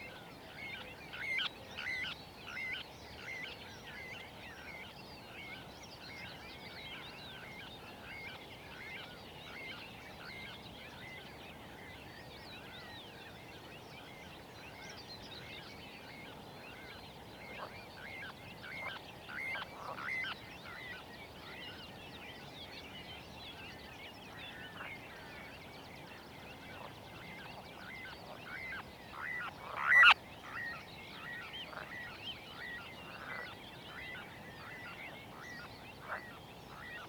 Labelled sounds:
Little Ringed Plover (Charadrius dubius)